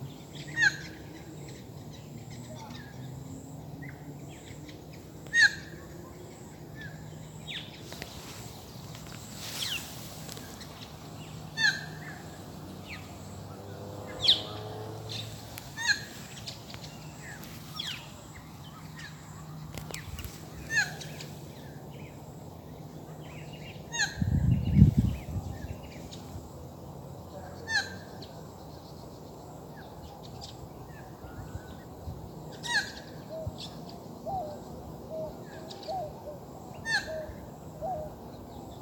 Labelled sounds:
Helmeted Friarbird (Philemon buceroides)
- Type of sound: call
- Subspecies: gordoni
- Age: adult
- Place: Nightcliff, Darwin Municipality, Northern Territory, Australia
- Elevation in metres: 10
- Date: 2021-08-13 18:13